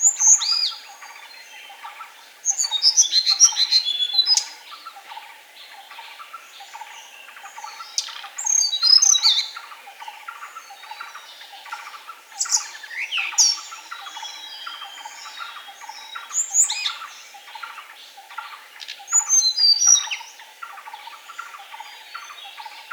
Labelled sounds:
Blue-throated Blue Flycatcher (Cyornis rubeculoides)
- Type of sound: song